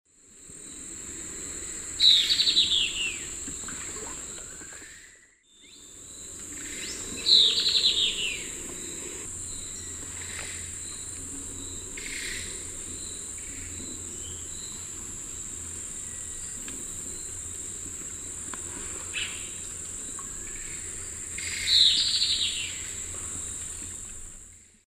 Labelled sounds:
Yellow-crowned Elaenia (Myiopagis flavivertex)
- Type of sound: call
- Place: Orellana: Laguna Añangu ('Napo Wildlife Center'), s-bank Río Napo, Ecuador
- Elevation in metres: 230